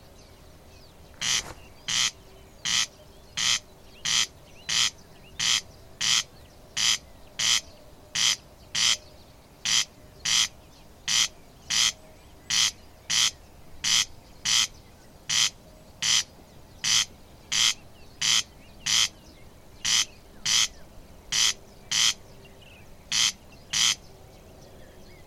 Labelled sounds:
Corn Crake (Crex crex)
- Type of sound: song
- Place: Drégelypalánk, Levice, Nitriansky kraj, Hungary
- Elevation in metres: 120
- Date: 2016-06-11 05:55